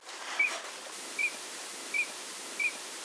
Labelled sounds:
Eurasian Teal (Anas crecca)
- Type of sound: call
- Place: Lomdammen, Longyearbyen, Svalbard, Norway
- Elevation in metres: 0
- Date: 2019-06-14 05:00